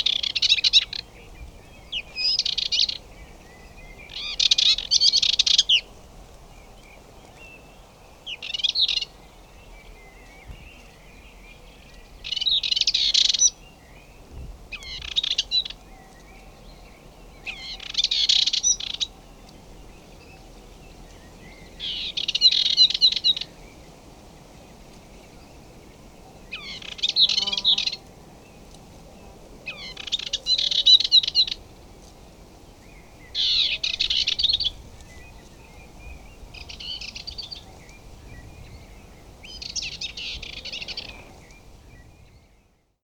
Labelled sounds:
Dartford Warbler (Curruca undata)
- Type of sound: song